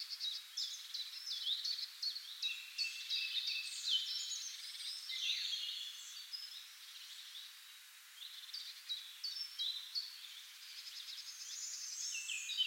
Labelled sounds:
Song Thrush (Turdus philomelos)
- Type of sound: song